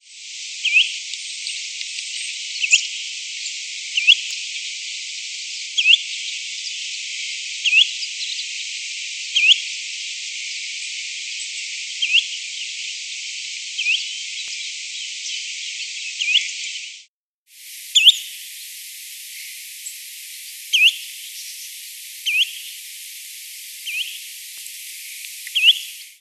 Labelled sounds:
Spotted Redshank (Tringa erythropus)
- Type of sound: flight call
- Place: Momas, Pyrénées-Atlantiques, Aquitaine, France
- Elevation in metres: 150
- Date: 2013-09-03 09:30
- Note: 2 records